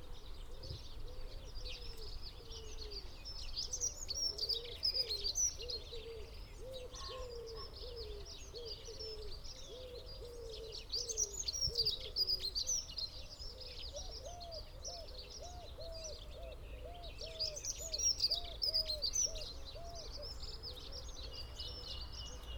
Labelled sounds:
Dunnock (Prunella modularis)
- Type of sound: song